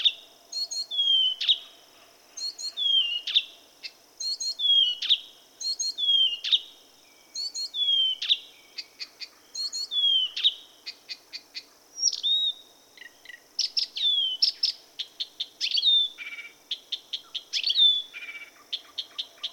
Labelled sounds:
Blyth's Reed Warbler (Acrocephalus dumetorum)